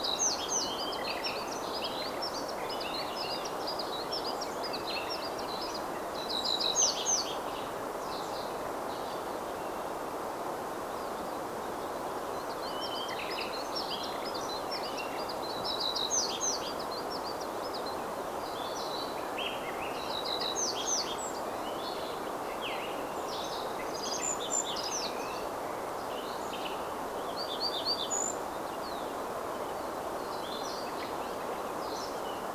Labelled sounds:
Little Bunting (Emberiza pusilla)
- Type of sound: song